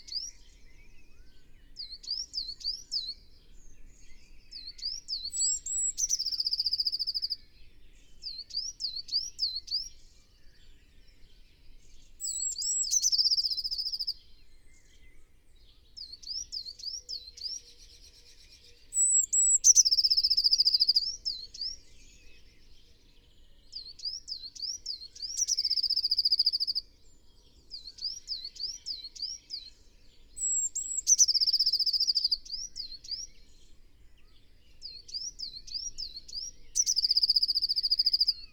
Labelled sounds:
Coal Tit (Periparus ater)
- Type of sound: song